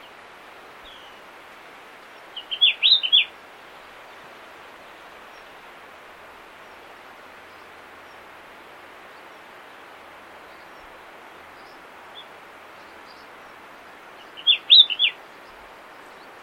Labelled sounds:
Bianchi's Warbler (Phylloscopus valentini)
- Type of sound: song
- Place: Erlangshan, Sichuan, China
- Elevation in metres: 2600
- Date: 2015-06-08 09:00